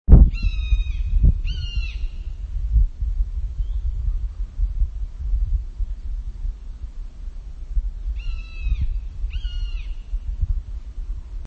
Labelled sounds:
Common Buzzard (Buteo buteo)
- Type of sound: call, flight call
- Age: juvenile
- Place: Silver Tree Gorge Natural Heritage Site (near Cape Town), Cape Town, Western Cape, South Africa
- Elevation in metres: 220
- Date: 2020-02-11 12:30